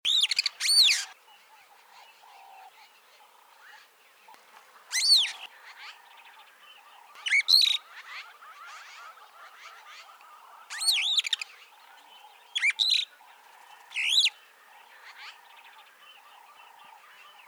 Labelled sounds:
Superb Starling (Lamprotornis superbus)
- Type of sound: call, song
- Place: Tarangire National Park, Tanzania
- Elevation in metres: 1200
- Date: 2017-10-30 06:09